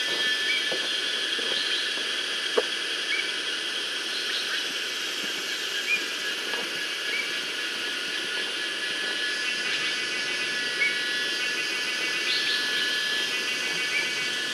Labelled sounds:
Taiwan Blue Magpie (Urocissa caerulea)
- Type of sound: call
- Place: Nanheng, Taiwan
- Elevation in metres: 1500
- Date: 2020-06-16 07:30